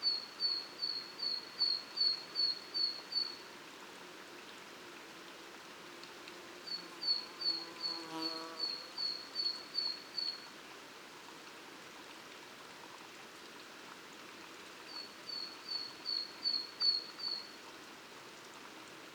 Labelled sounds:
Green-backed Tit (Parus monticolus)
- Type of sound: song